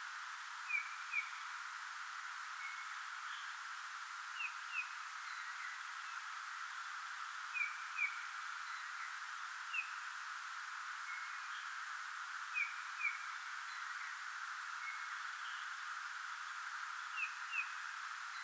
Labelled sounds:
Eurasian Bullfinch (Pyrrhula pyrrhula)